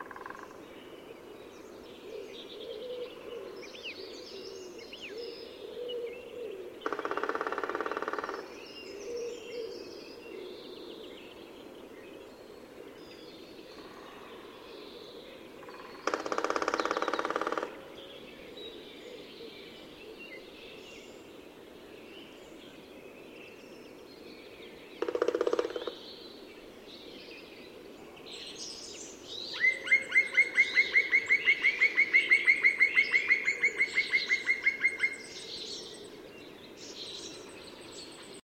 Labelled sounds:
Black Woodpecker (Dryocopus martius)